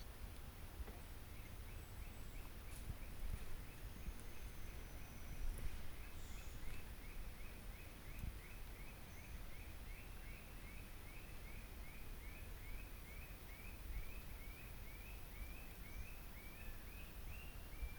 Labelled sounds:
Russet-winged Schiffornis (Schiffornis stenorhyncha)
- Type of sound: song